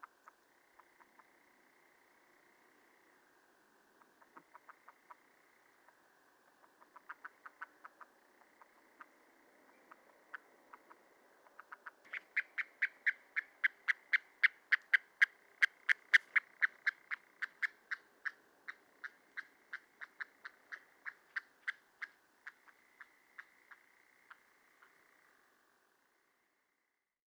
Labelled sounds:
European Nightjar (Caprimulgus europaeus)
- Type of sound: alarm call